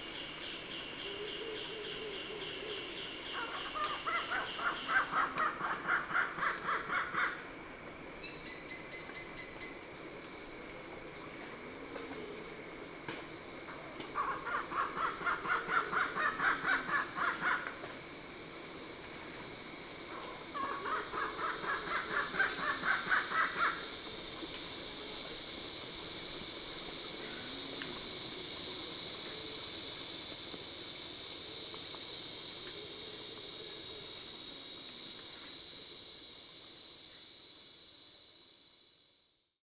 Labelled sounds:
Invisible Rail (Habroptila wallacii)
- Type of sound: song